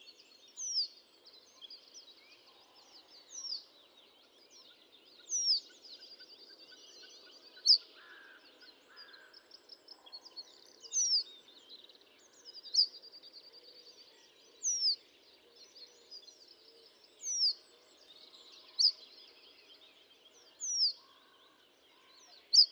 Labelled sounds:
Common Reed Bunting (Emberiza schoeniclus)
- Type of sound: call